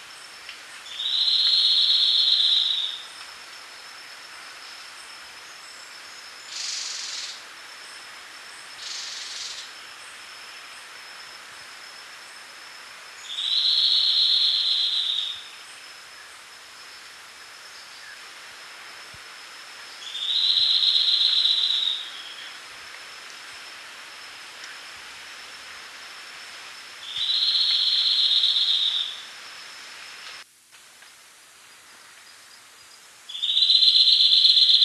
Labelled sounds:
Scalloped Antbird (Myrmoderus ruficauda)